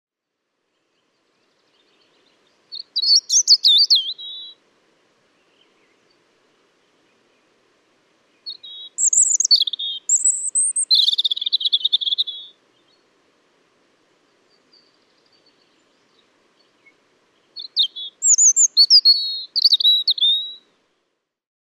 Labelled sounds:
European Robin (Erithacus rubecula)
- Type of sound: song
- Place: Angerer Diensthütte, Oberammergau, Upper Bavaria, Bavaria, Germany
- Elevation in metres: 1000
- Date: 2013-05-03 08:05
- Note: Bird singing from the top of a spruce tree on the banks of a small stream. Calm weather with overcast skies. Recording filtered to reduce the noise of the stream Recording Equipment: Telinga Pro 7 Stereo Dat Mic, Sounddevices 702